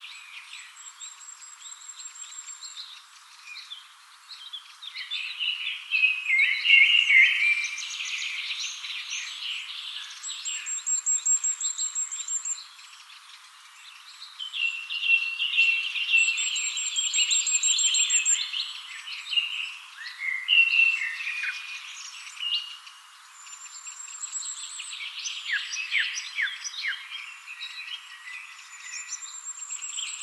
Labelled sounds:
Common Firecrest (Regulus ignicapilla)
- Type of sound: call
- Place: Siebentischwald, Augsburg, Bavarian Swabia, Bavaria, Germany
- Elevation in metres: 500
- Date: 2014-06-02 09:00
- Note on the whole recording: "...& sii sii call & song{?}" -- In open-mixed forest -- sound was trapped